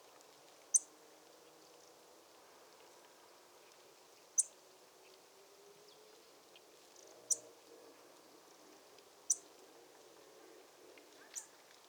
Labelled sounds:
European Robin (Erithacus rubecula)
- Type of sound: "radde's like call" odd "S" shaped call, aberrant, call
- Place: Saint-Léger-en-Yvelines, Yvelines, Île-de-France, France
- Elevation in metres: 130
- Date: 2021-01-10 08:00